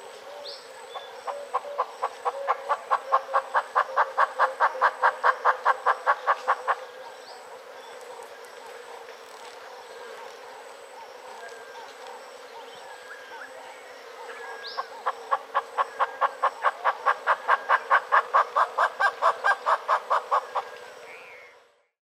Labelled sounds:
Von der Decken's Hornbill (Tockus deckeni)
- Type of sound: song